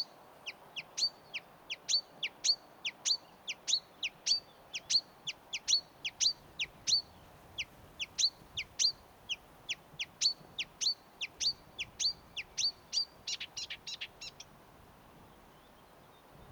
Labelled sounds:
Marsh Warbler (Acrocephalus palustris)
- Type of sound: song